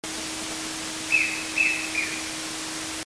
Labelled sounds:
Brownish Twistwing (Cnipodectes subbrunneus)
- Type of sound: song
- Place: Paucarillo, Rio Orosa, Loreto, Peru
- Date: 1996-08-09
- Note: probably this species